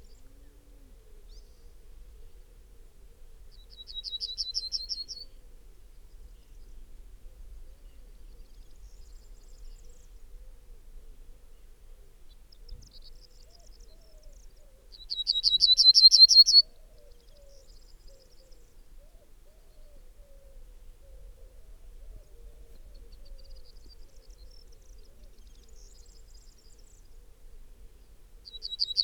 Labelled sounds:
Yellowhammer (Emberiza citrinella)